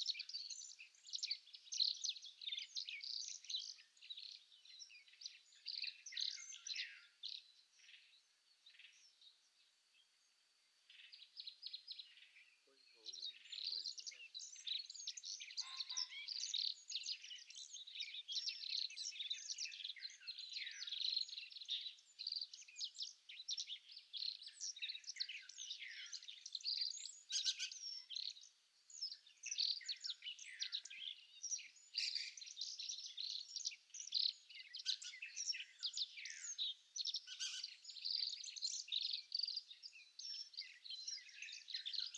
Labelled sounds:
Black-faced Bunting (Emberiza spodocephala)
- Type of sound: subsong